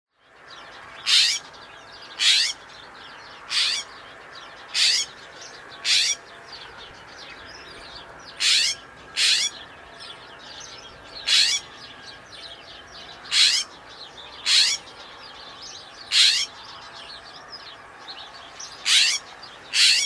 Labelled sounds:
California Scrub Jay (Aphelocoma californica)
- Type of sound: call
- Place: Fort Rosecrans National Cemetery, San Diego, California, United States
- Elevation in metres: 100
- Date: 2018-10-23 11:24